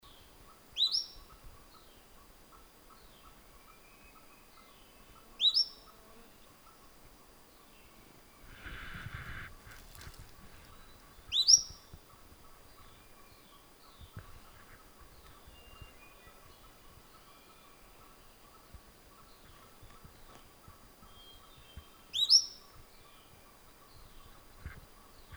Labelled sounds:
Cordilleran Flycatcher (Empidonax occidentalis)
- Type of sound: song
- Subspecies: hellmayri
- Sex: male
- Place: South Fork Cave Creek Canyon, Chiricahua Mountains, Cochise County, Arizona, United States
- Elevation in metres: 1700
- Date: 2011-06-26 06:46
- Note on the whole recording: Third recording of this individual; male position notes switching to song and back to mpn